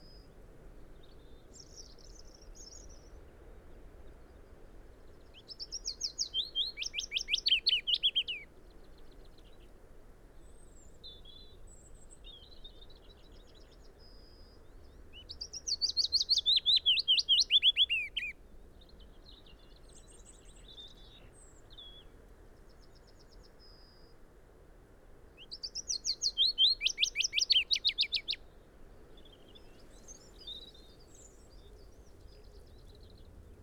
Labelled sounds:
Willow Warbler (Phylloscopus trochilus)
- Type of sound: song